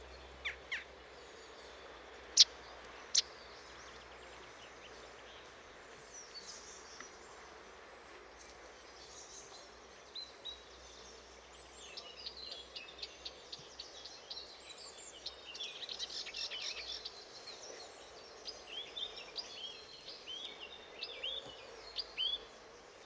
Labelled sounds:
Marsh Warbler (Acrocephalus palustris)
- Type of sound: song